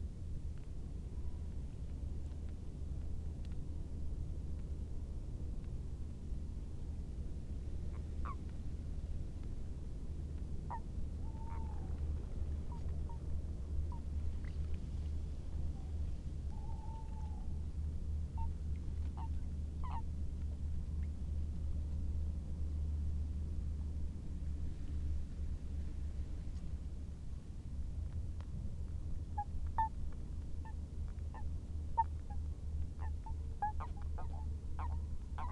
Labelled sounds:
Common Toad (Bufo bufo)
- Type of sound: advertisement call